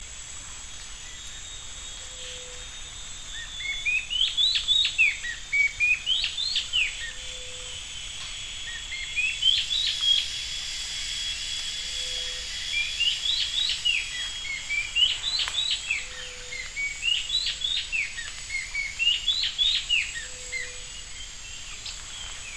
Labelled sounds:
Amazonian Streaked Antwren (Myrmotherula multostriata)
- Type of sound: song
- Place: Rio Cristalino Jungle Lodge, Mato Grosso, Brazil
- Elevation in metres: 200
- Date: 2005-07-25 09:30
- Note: ID certainty 100%. (Archiv. tape 375 side A track 35 seq. A)